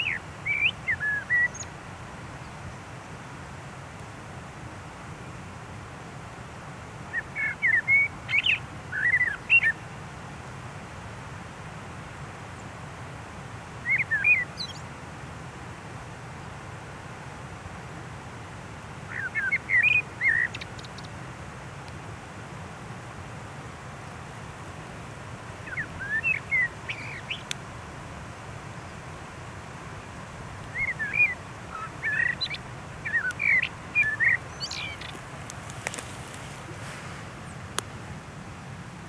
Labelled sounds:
Common Blackbird (Turdus merula)
- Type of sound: song